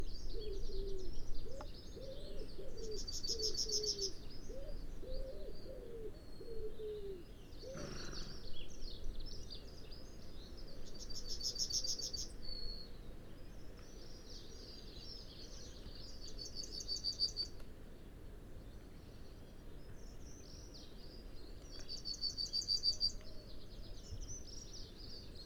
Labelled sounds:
Yellowhammer (Emberiza citrinella)
- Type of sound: song
- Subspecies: citrinella
- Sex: male
- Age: adult
- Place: Ryedale District, (near Helperthorpe), North Yorkshire, England, United Kingdom
- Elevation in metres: 80
- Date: 2021-03-21 08:55
- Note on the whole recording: Yellowhammer song ... dpa 4060s in parabolic to MixPre3 ... not edited ... background noise ... horse ... full cycle of bird scarer